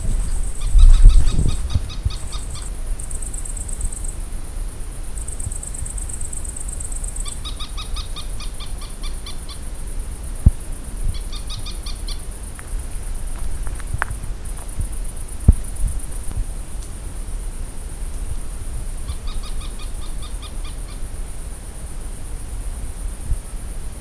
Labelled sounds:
Common Moorhen (Gallinula chloropus)
- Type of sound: nocturnal flight call
- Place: latiano, Italy
- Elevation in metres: 109
- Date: 2023-06-01 22:00
- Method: in the hand